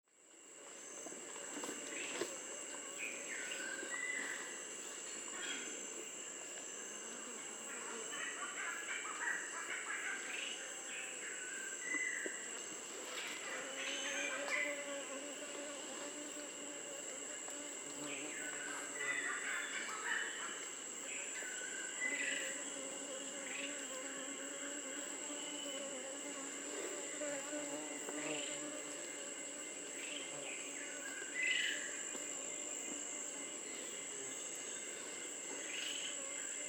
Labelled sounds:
Western Bearded Greenbul (Criniger barbatus)
- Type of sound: song
- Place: Ankasa NR, Ghana
- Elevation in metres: 100
- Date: 2017-11-08 11:04